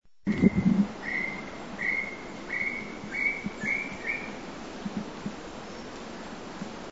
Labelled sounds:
Brown Tinamou (Crypturellus obsoletus)
- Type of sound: song
- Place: Siberia cloud forest, Bolivia
- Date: 2000-09-28